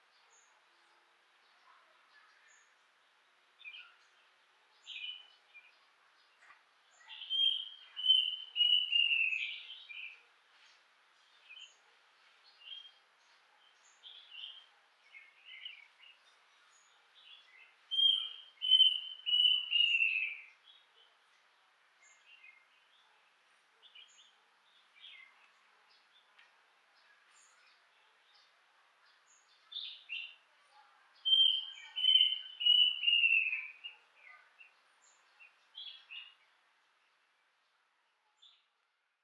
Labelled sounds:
Plaintive Cuckoo (Cacomantis merulinus)
- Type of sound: song